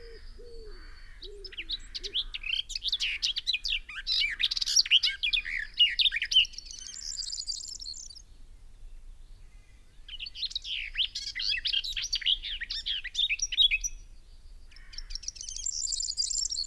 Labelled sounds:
Garden Warbler (Sylvia borin)
- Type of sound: song